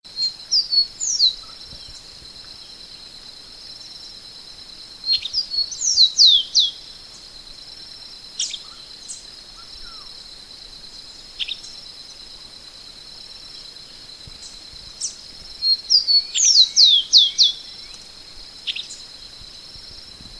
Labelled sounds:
Rufous-collared Sparrow (Zonotrichia capensis)
- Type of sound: song
- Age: adult
- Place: Caetes, Espirito Santo, Brazil
- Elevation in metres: 1200
- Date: 2019-12-14 16:00